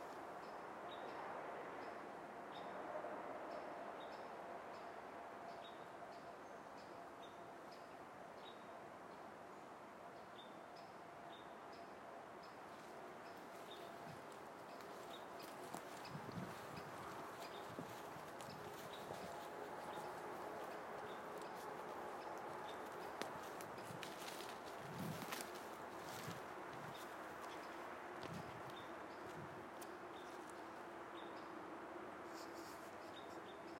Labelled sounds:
Red Crossbill (Loxia curvirostra)
- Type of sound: call